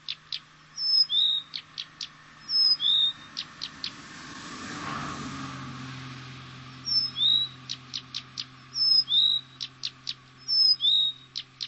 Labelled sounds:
Blyth's Reed Warbler (Acrocephalus dumetorum)
- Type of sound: song